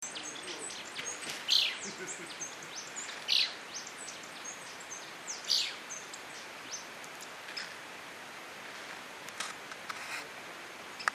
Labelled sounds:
Scalloped Woodcreeper (Lepidocolaptes falcinellus)
- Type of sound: call
- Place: Bom Jardim da Serra, Santa Catarina, Brazil
- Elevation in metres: 1200
- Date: 2011-06-12 08:00